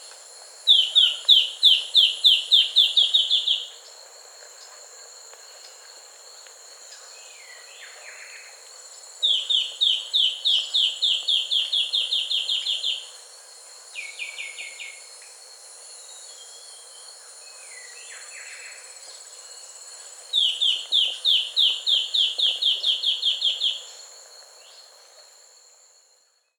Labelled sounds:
Bare-crowned Antbird (Gymnocichla nudiceps)
- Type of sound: song
- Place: La Fortuna, San Carlos, Alajuela Province, Costa Rica
- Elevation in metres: 700
- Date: 2022-04-18 16:30